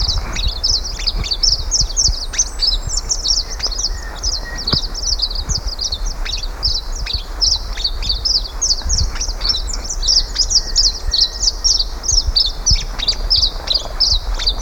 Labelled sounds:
Glossy Flowerpiercer (Diglossa lafresnayii)
- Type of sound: song
- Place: Yanacocha Reserve, Pichincha, Ecuador
- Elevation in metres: 3500
- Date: 1996-11-10